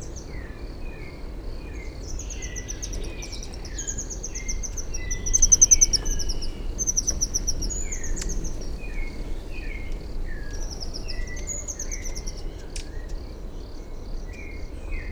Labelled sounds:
Blue-vented Hummingbird (Saucerottia hoffmanni)
- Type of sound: call
- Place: Puntarenas, Costa Rica
- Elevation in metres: 1400
- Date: 2013-05-26 09:34